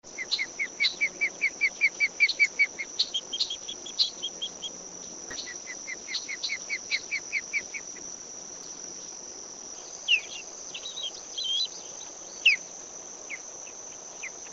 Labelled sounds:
Western Osprey (Pandion haliaetus)
- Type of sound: call
- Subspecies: carolinensis
- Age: juvenile
- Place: Kingston Steam Plant, Roane co, Tennessee, United States
- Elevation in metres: 100
- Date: 2008-08-23
- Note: An adult and juvenile calling to each other